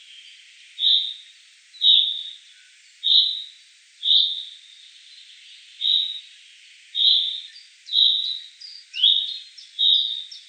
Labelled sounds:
Common Chaffinch (Fringilla coelebs)